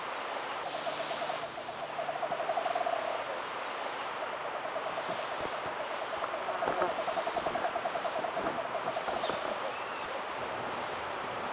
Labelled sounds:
Lesser Nighthawk (Chordeiles acutipennis)
- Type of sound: subsong
- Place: Rio dos Frades, Trancoso, Bahia, Brazil
- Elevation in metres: 50
- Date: 1997-09-19 16:30